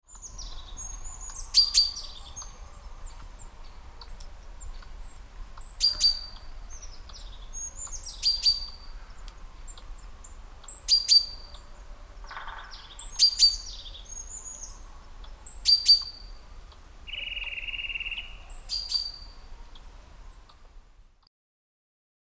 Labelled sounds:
Great Tit (Parus major)
- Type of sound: call
- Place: Gmina Iłowo-Osada (near Mansfeldy), Działdowo County, Warmian-Masurian Voivodeship, Poland
- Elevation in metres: 160
- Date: 2019-02-09 08:00